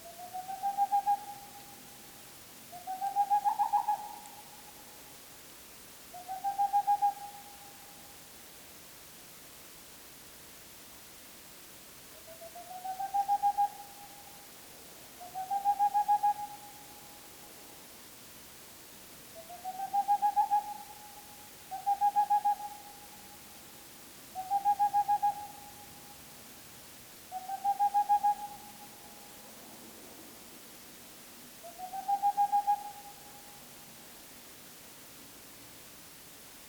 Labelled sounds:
Boreal Owl (Aegolius funereus)
- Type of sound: song